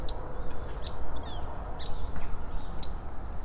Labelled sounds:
White-throated Sparrow (Zonotrichia albicollis)
- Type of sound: alarm call
- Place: Red River National Wildlife Refuge- Headquarters Unit, Bossier Parish, Louisiana, United States
- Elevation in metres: 50
- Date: 2013-11-10 08:01
- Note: P-b for BEWR used earlier